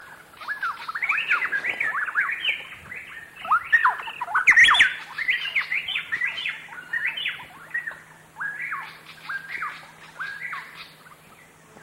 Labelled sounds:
Varied Honeyeater (Gavicalis versicolor)
- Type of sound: song
- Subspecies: versicolor
- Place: Ajkwa Eastuary, Freeport, Papua, Indonesia
- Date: 2002-04-12 07:25